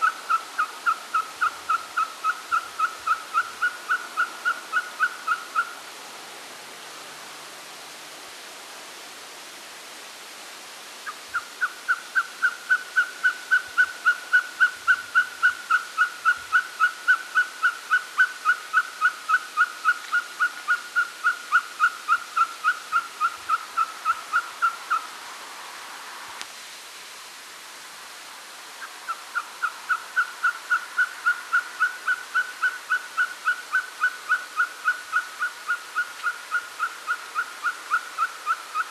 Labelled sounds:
Austral Pygmy Owl (Glaucidium nana)